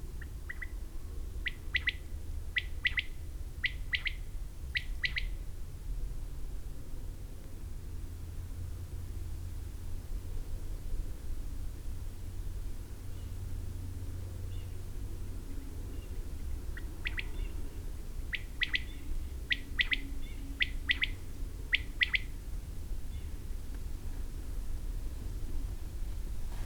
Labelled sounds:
Common Quail (Coturnix coturnix)
- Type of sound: song